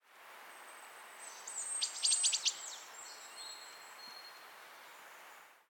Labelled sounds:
Great Tit (Parus major)
- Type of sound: alarm call
- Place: Gmina Lewin Kłodzki (near Gołaczów, Kłodzko County), Kłodzko County, Lower Silesian Voivodeship, Poland
- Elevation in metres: 400
- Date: 2022-12-21 15:30